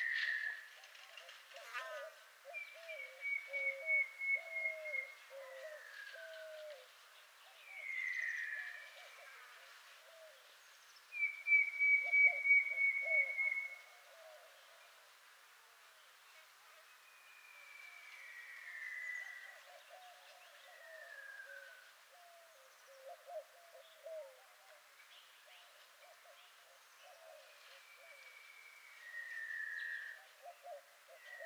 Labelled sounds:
Montezuma Quail (Cyrtonyx montezumae)
- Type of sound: duet